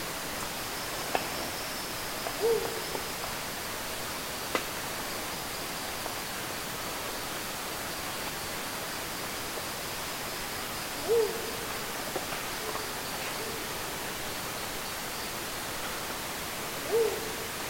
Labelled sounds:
African Wood Owl (Strix woodfordii)
- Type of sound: call